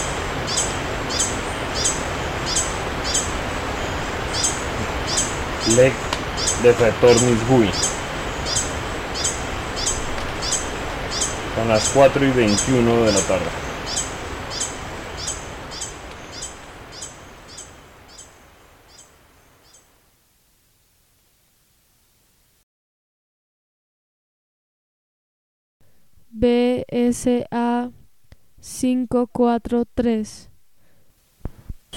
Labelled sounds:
Green Hermit (Phaethornis guy)